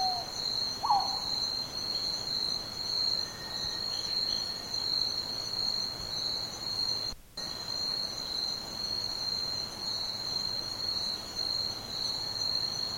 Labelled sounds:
Luzon Hawk-Owl (Ninox philippensis)
- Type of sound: song